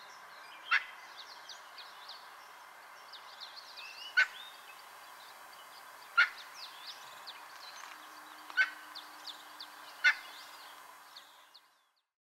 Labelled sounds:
Cape Spurfowl (Pternistis capensis)
- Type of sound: call